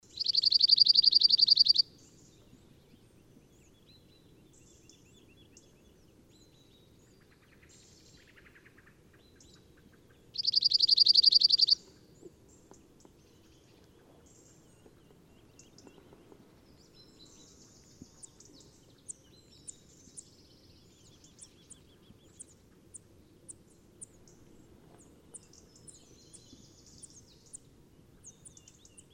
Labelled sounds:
Cirl Bunting (Emberiza cirlus)
- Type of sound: call, song
- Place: El Bages (near Navàs), Barcelona, Catalunya, Spain
- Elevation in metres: 380
- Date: 2017-10-08 10:30